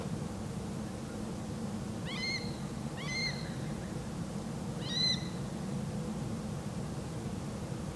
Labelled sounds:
Little Grebe (Tachybaptus ruficollis)
- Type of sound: nocturnal flight call
- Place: Rochefort, Namur, Wallonie, Belgium
- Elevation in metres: 240
- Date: 2023-08-08 03:18